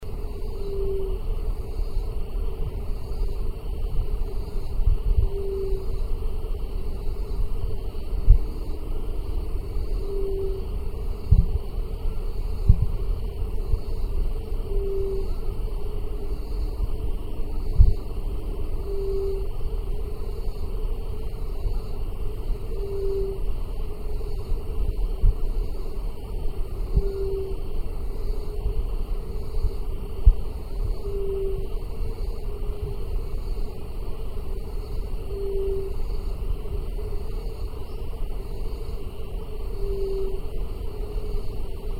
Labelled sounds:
Ruddy Quail-Dove (Geotrygon montana)
- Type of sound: song
- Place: FLONA da Ipanema, Ipero, Brazil
- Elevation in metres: 550
- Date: 2011-02-15 08:00
- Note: FNJV 30314